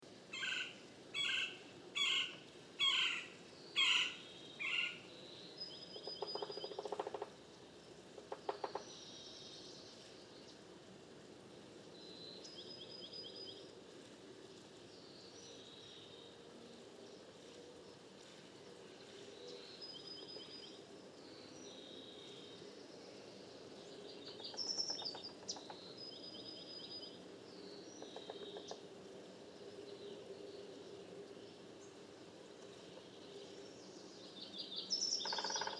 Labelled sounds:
Gila Woodpecker (Melanerpes uropygialis)
- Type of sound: call, drumming, duet
- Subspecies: uropygialis
- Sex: female, male
- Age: adult
- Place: San Bernardino National Wildlife Refuge, Cochise County, Arizona, United States
- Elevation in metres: 1100
- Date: 2020-03-31 07:04
- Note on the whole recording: female drumming on a broken off side branch of a cottonwood, 15 m up, after a pair call duet at the start; dull roar from Mexico Highway 2